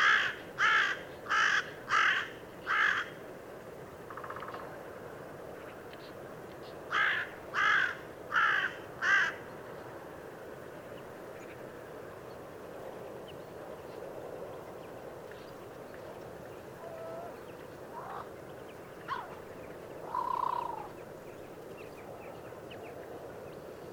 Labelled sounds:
Carrion Crow (Corvus corone)
- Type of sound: call